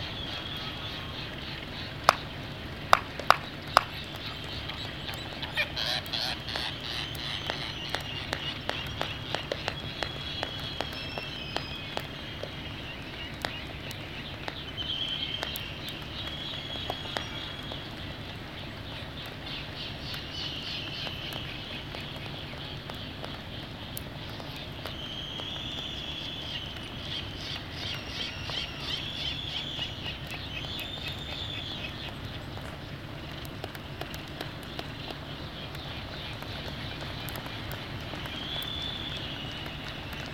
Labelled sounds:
Laysan Albatross (Phoebastria immutabilis)